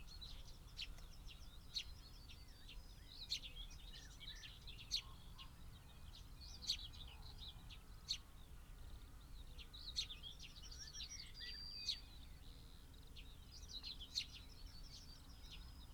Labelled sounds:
Common Whitethroat (Curruca communis)
- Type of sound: song